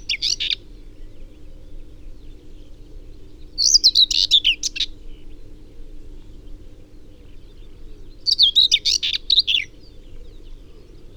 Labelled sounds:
Common Whitethroat (Curruca communis)
- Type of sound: song